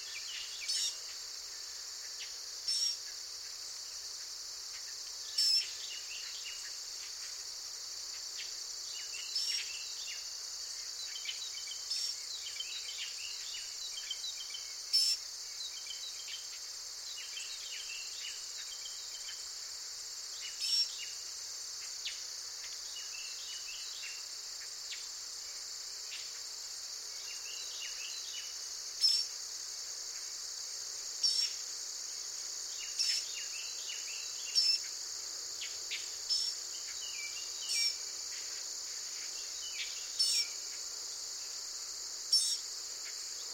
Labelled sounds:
Northern Mockingbird (Mimus polyglottos)